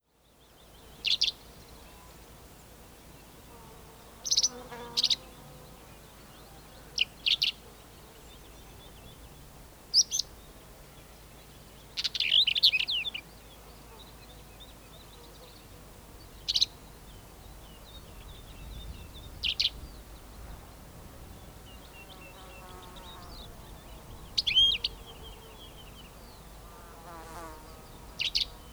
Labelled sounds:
Western Black-eared Wheatear (Oenanthe hispanica)
- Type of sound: song
- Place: Tierra de Alba (near Márquiz de Alba), Zamora, Castilla y León, Spain
- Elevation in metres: 800
- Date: 2023-04-21 10:00